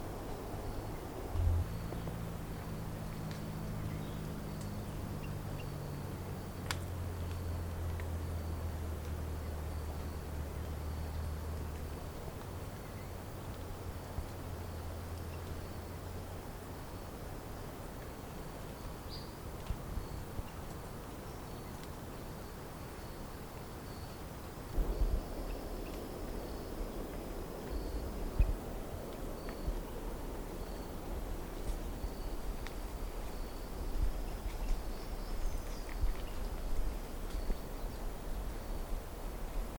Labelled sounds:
Eared Pygmy Tyrant (Myiornis auricularis)
- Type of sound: call